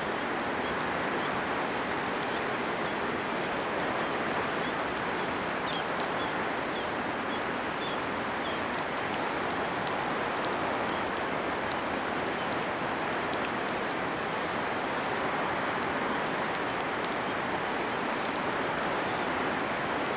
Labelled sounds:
Dunlin (Calidris alpina)